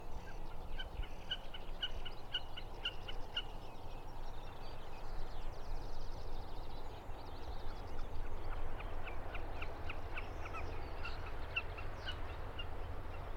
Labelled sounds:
Common Snipe (Gallinago gallinago)
- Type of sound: flight call
- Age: adult
- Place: Five Mile Point, Ireland
- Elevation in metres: 0
- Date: 2021-06-01 06:30
- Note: Call in flight, coming in to land